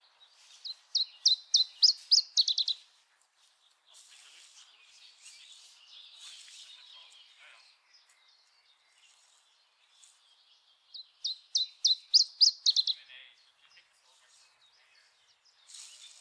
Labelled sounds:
Iberian Chiffchaff (Phylloscopus ibericus)
- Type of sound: song
- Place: Wallbach AG, Switzerland
- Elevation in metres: 282
- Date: 2010-04-22 10:00
- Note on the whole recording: First record for Switzerland, if accepted by the Rarities comitee. Typical song. Singing, territorial adult